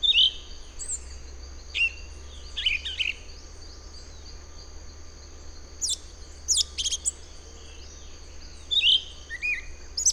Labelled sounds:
Yellow-legged Thrush (Turdus flavipes)
- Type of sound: song